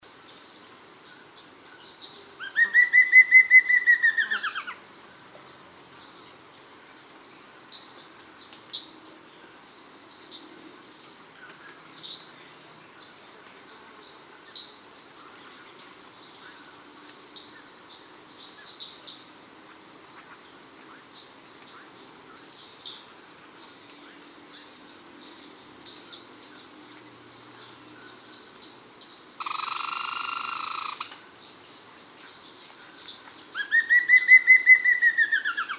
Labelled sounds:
Spot-breasted Antvireo (Dysithamnus stictothorax)
- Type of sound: song
- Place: Ubatuba, SP. Folha Seca, Brazil
- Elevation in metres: 10
- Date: 1995-12-02 07:00